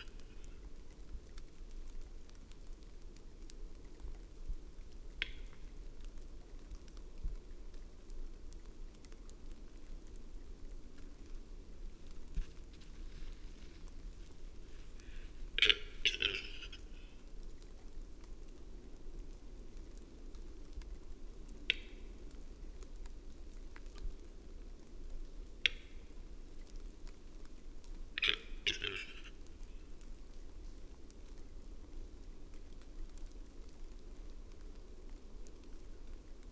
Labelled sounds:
Western Capercaillie (Tetrao urogallus)
- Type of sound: song